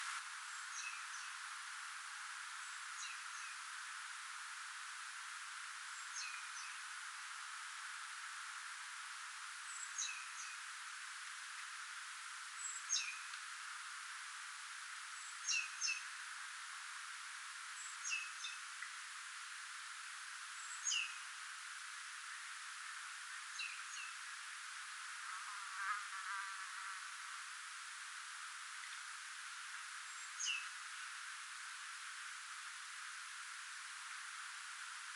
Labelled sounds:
Great Tit (Parus major)
- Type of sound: call
- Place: Augsburg, Siebenbrunn-Süd north, Germany
- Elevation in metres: 500
- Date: 2016-09-12 18:30